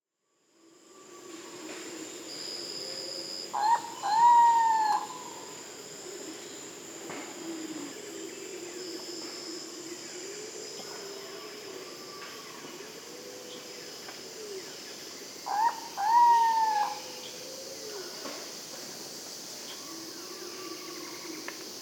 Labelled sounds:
Ivory-breasted Pitta (Pitta maxima)
- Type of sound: song
- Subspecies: maxima
- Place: Weda, Central Halmahera, North Maluku, Indonesia
- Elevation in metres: 80
- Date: 2019-09-01 07:30